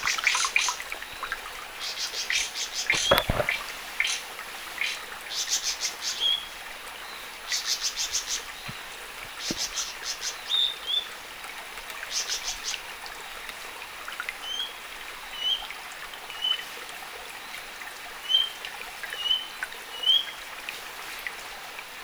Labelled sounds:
White-bellied Blue Robin (Sholicola albiventris)
- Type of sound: alarm call, call
- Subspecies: albiventris
- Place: Nr Olive Brook Hotel, Munnar, India
- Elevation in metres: 1500
- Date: 2022-11-25 15:00